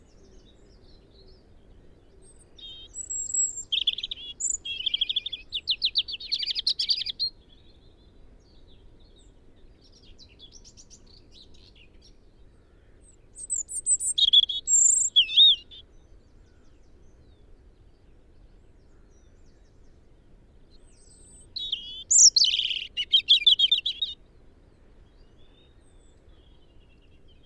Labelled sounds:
European Robin (Erithacus rubecula)
- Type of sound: song
- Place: Ryedale District (near Helperthorpe), North Yorkshire, England, United Kingdom
- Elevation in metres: 90
- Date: 2016-05-10 06:14